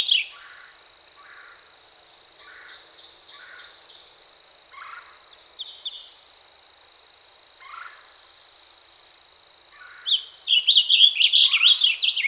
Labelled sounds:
Blue Grosbeak (Passerina caerulea)
- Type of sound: song